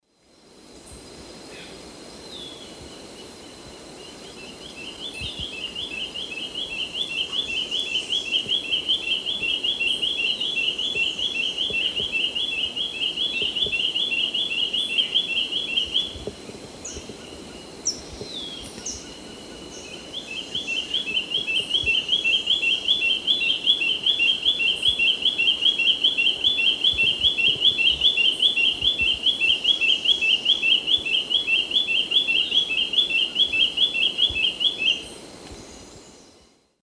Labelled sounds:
Olivaceous Greenlet (Hylophilus olivaceus)
- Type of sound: song
- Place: Napo: km 35 Narupa-Loreto road, Ecuador
- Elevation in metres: 1000
- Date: 1996-01-21